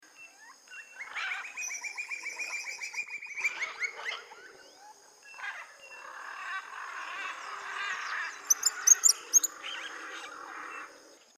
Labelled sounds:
Campo Flicker (Colaptes campestris)
- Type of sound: song
- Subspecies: campestris
- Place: Barba Azul Nature Reserve, Beni, Bolivia
- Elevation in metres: 150
- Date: 2021-11-15 05:46